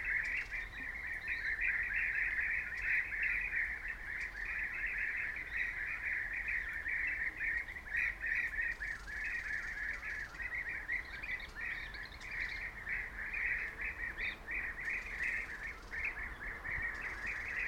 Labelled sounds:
European Bee-eater (Merops apiaster)